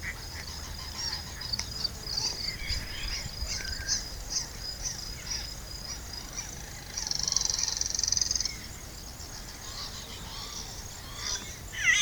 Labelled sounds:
Black-headed Lapwing (Vanellus tectus)
- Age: adult
- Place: University Campus, Maiduguri, Borno, Nigeria
- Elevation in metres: 340
- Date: 2020-11-04 07:00
- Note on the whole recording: Flock (8-10 individuals) in a cluster on the ground with all individuals moving towards or away from in fast short steps while this vocalization goes on. Louder vocalization towards end of recording is when some individuals fly off